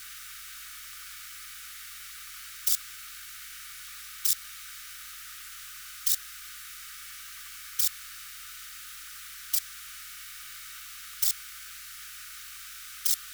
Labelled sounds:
Maquis Bush-cricket (Rhacocleis silvestrii)
- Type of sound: calling song